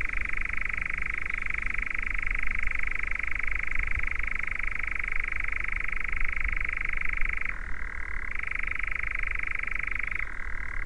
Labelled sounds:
European Nightjar (Caprimulgus europaeus)
- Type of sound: song